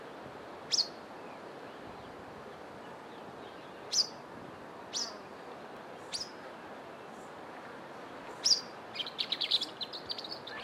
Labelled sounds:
Cape Wagtail (Motacilla capensis)
- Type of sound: song
- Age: adult
- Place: Makana Local Municipality (near Grahamstown), Western District, Eastern Cape, South Africa
- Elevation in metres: 600
- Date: 2020-04-05 09:30
- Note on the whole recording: Bird seen sitting on the roof and making its whistles and trills in the morning in autumn